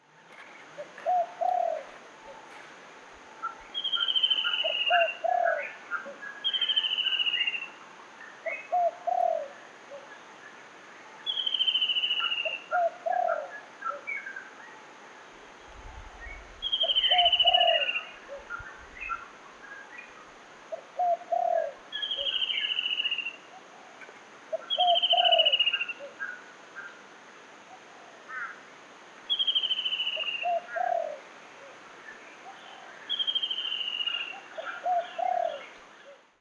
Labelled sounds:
Spotted Dove (Spilopelia chinensis)
- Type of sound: song
- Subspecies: tigrina
- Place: Eld's Deer Reserve, Savannakhet, Laos
- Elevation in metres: 180
- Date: 2024-03-16 16:45